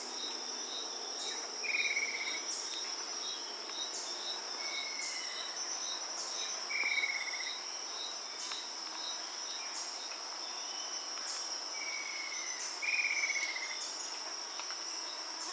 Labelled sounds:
Spot-crowned Antvireo (Dysithamnus puncticeps)
- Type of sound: song
- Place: Kakintú, Chiriqui, Panama
- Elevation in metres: 900
- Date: 2012-08-25 08:00